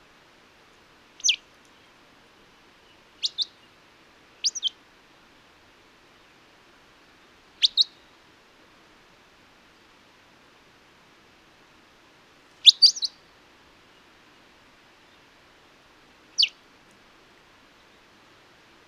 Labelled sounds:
Bristle-crowned Starling (Onychognathus salvadorii)
- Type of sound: call